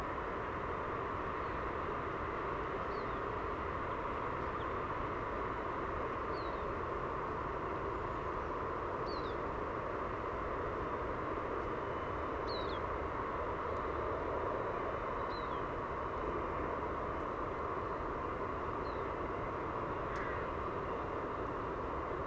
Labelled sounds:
Eurasian Siskin (Spinus spinus)
- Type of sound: flight call
- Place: Canoe Club (near Stacumny Lane), Kildare, County Kildare, Ireland
- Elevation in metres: 40
- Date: 2023-01-19 15:30
- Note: Chance recording of flyover